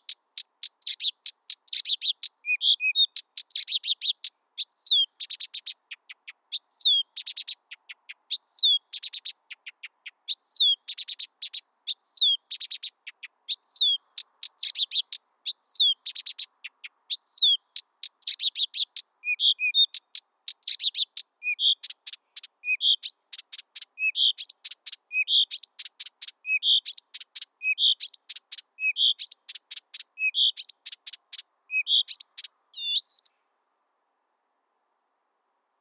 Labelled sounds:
Blyth's Reed Warbler (Acrocephalus dumetorum)
- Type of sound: song